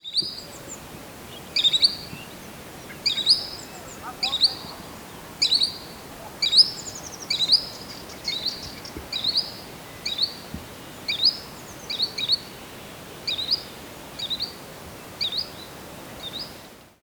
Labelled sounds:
Green Sandpiper (Tringa ochropus)
- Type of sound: alarm call, flight call
- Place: Junqueira--Sapal da Moita, Castro Marim, Faro, Portugal
- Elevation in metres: 0
- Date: 2022-09-04 08:47